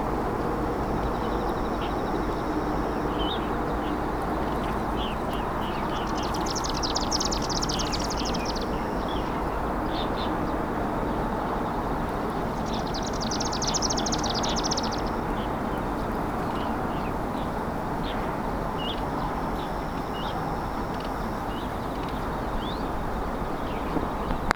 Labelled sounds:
Marsh Grassbird (Helopsaltes pryeri)
- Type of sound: song